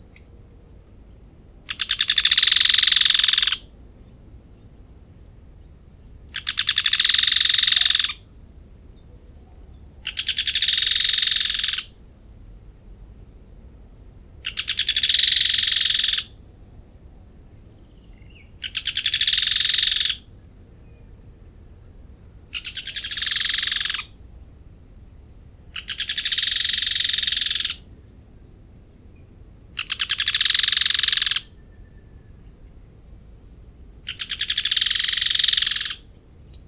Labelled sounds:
Yellow-chinned Spinetail (Certhiaxis cinnamomeus)
- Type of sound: song
- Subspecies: russeolus
- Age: adult
- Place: Ilha do Pontal, Piratininga, Niterói, Brazil
- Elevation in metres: 0
- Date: 2020-11-11 07:30
- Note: Mangrove